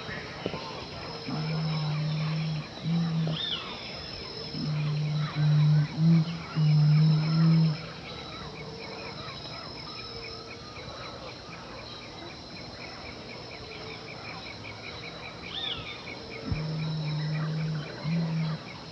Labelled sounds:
Bare-faced Curassow (Crax fasciolata)
- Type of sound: song